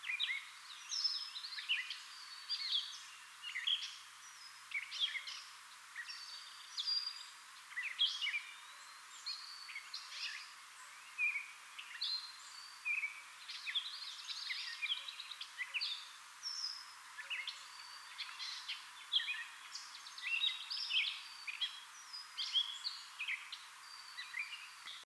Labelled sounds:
Grey Catbird (Dumetella carolinensis)
- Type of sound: song